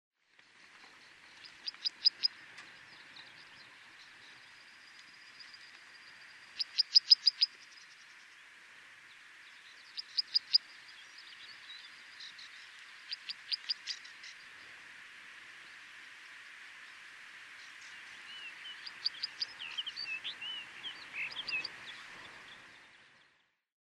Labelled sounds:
Karoo Prinia (Prinia maculosa)